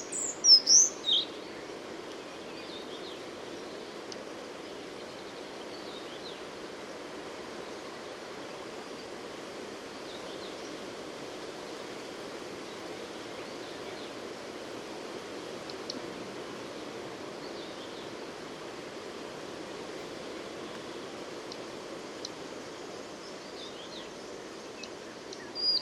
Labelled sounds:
Collared Flycatcher (Ficedula albicollis)
- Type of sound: song